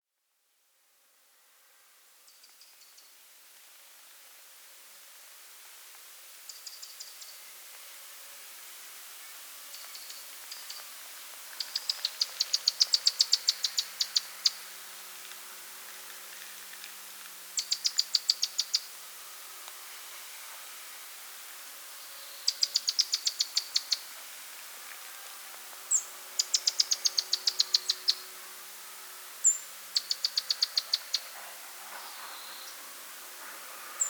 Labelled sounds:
Dusky-tailed Canastero (Pseudasthenes humicola)
- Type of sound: call
- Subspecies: polysticta
- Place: Central Lago Colbún - Pretil Interior, Chile
- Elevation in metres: 480
- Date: 2022-05-21 09:00
- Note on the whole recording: 220521_008 - canastero chileno - calls.wav